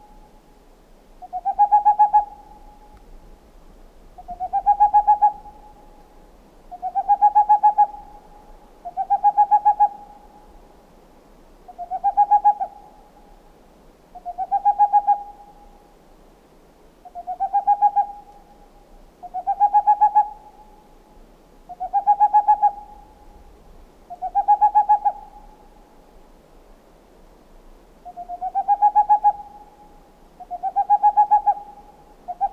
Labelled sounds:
Boreal Owl (Aegolius funereus)
- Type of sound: song